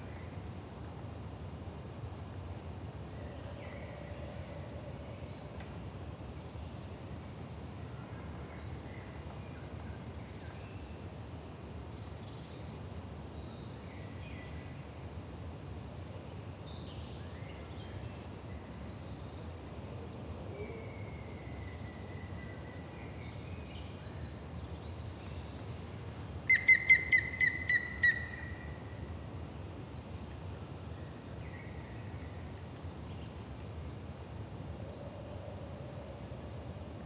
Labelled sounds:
Grey-headed Woodpecker (Picus canus)
- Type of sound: song